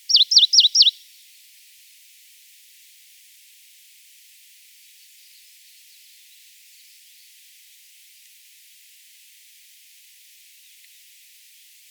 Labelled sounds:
Dusky Warbler (Phylloscopus fuscatus)
- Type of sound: song